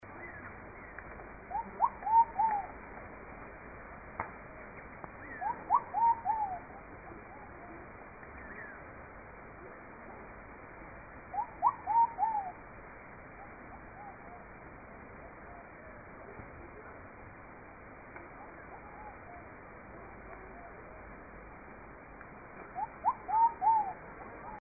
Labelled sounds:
Ruddy Pigeon (Patagioenas subvinacea)
- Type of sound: song
- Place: Morelia, Caquetá, Colombia
- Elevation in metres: 260
- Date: 2020-09-26 14:30